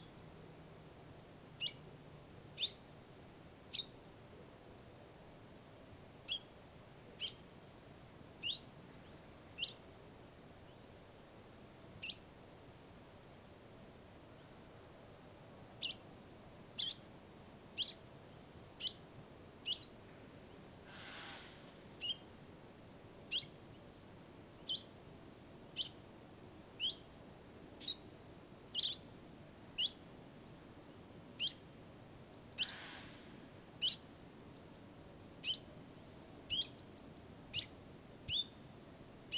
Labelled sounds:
Common Chiffchaff (Phylloscopus collybita)
- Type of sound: subsong?